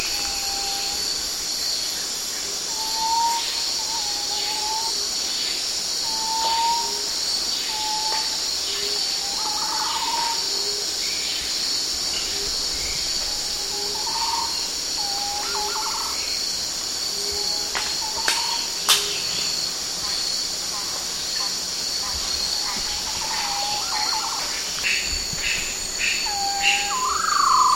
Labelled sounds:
Green Broadbill (Calyptomena viridis)
- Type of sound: call, song
- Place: Taman Negara, Pahang, Malaysia
- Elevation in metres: 100
- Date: 2013-09-10 16:00